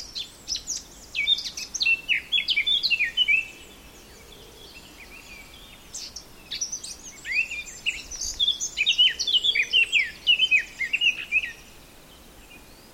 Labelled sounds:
Eurasian Blackcap (Sylvia atricapilla)
- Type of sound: song